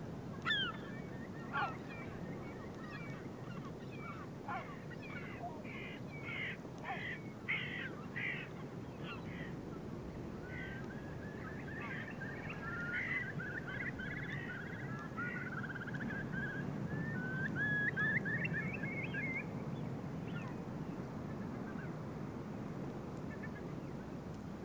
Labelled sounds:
European Herring Gull (Larus argentatus)
- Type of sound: flight call